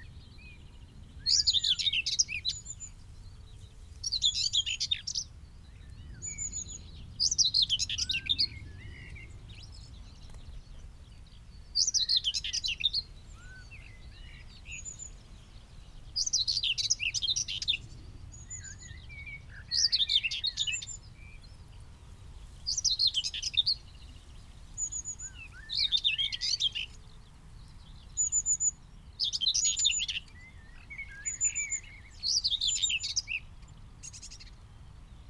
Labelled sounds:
Common Whitethroat (Curruca communis)
- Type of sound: song